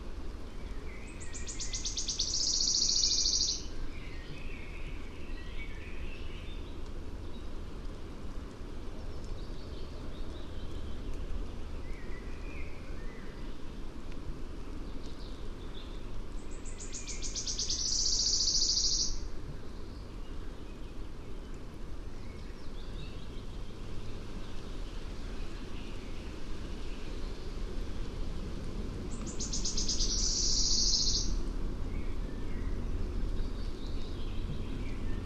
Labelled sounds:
Wood Warbler (Phylloscopus sibilatrix)
- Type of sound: song